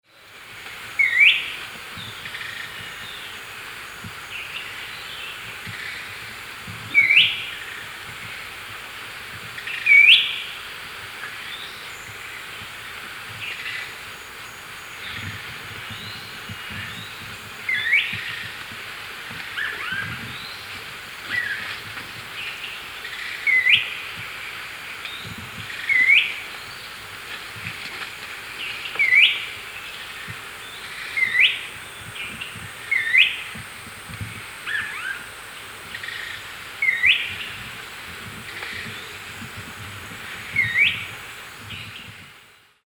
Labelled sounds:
Blue-backed Manakin (Chiroxiphia pareola)
- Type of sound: call
- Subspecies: napensis
- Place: Napo: Campococha area, Ecuador
- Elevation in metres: 640
- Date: 1995-12-24 12:50